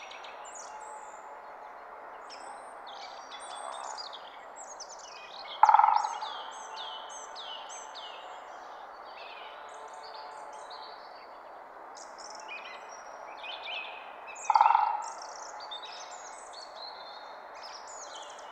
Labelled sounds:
Great Spotted Woodpecker (Dendrocopos major)
- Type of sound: drumming